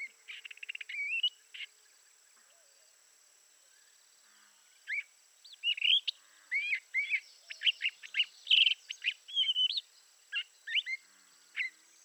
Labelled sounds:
Crissal Thrasher (Toxostoma crissale)